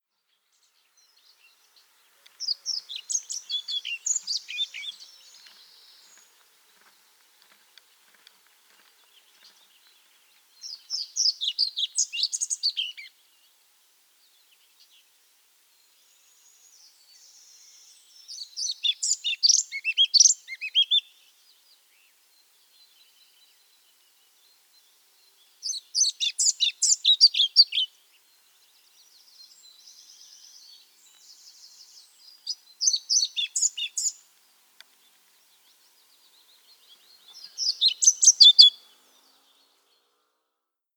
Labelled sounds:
European Pied Flycatcher (Ficedula hypoleuca)
- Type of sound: song
- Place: Wellerlooi, Bergen, Limburg, Netherlands
- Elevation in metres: 20
- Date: 2016-05-05 07:00